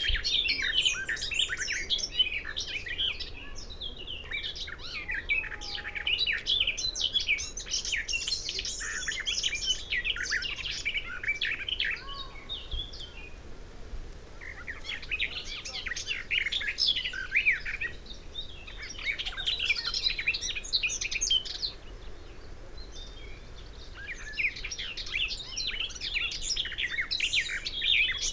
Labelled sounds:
Garden Warbler (Sylvia borin)
- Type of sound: song